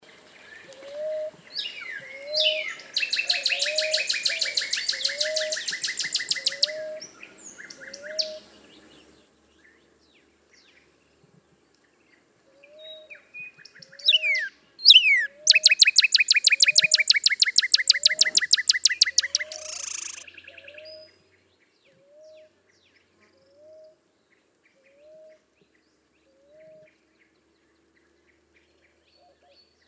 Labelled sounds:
Northern Cardinal (Cardinalis cardinalis)
- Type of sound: song
- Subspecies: affinis
- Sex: male
- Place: Arroyo Uvalama, Álamos, Sonora, Mexico
- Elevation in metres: 400
- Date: 2018-07-19 07:11
- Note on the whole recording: singing from a semi-exposed perch near the top of a 12m deciduous tree; individual no 3 recorded on this date